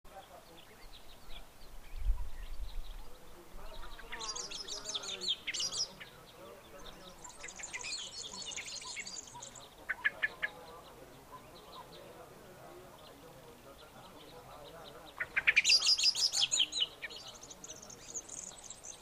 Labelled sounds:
Common Blackbird (Turdus merula)
- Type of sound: alarm call
- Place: refugio de la serpiente, estepa, Sevilla, Andalucía, Spain
- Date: 2015-01-10